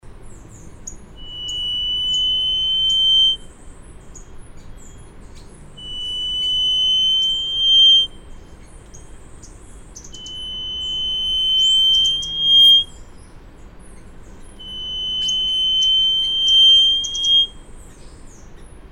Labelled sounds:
Black-and-gold Cotinga (Lipaugus ater)
- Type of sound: song
- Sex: male
- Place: Rio de Janeiro; Serra do Orgaos NP, Brazil
- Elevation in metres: 1000
- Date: 2008-11-12 07:20